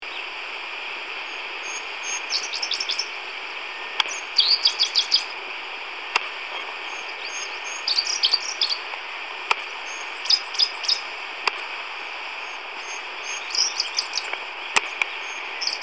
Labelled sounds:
Indian Blue Robin (Larvivora brunnea)
- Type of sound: call
- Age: adult
- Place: Mindat, Mindat, Chin State, Myanmar
- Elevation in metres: 1100
- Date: 2006-02-12 09:30